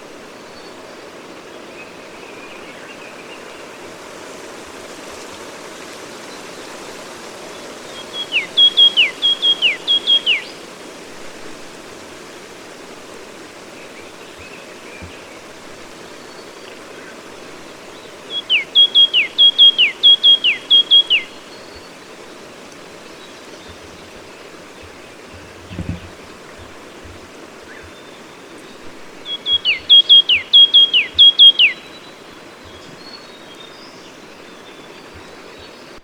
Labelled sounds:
Yellow-cheeked Tit (Machlolophus spilonotus)
- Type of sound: song